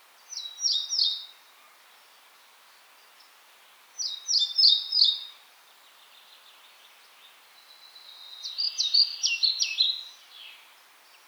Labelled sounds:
European Pied Flycatcher (Ficedula hypoleuca)
- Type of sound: song